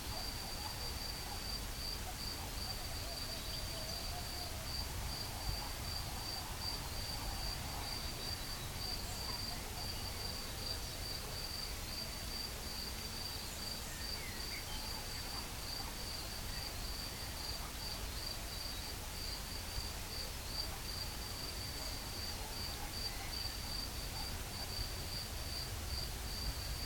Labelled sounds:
Common Cuckoo (Cuculus canorus)
- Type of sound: song